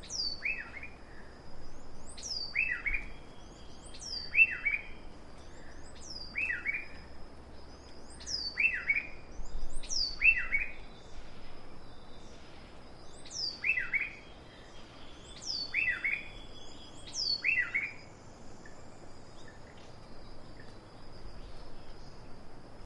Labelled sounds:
Grey-breasted Wood Wren (Henicorhina leucophrys)
- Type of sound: song